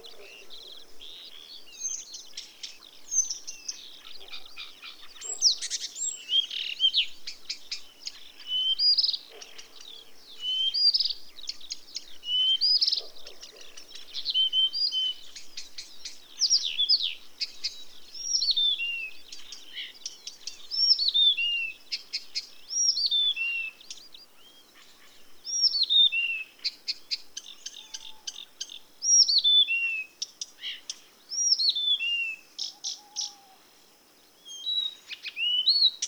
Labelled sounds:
Blyth's Reed Warbler (Acrocephalus dumetorum)